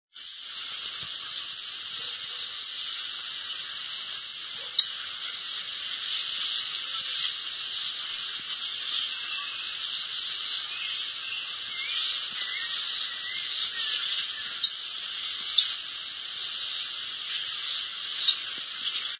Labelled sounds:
Mottle-cheeked Tyrannulet (Phylloscartes ventralis)
- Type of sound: call
- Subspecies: ventralis
- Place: Reserva Ribera Norte, Acassusso, San Isidro, Buenos Aires, Argentina
- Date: 2006-05-28
- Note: Llamados de una pareja